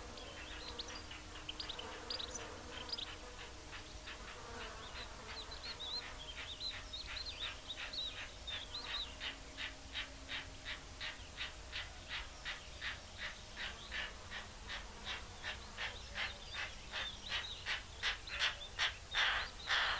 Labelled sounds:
European Roller (Coracias garrulus)
- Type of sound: call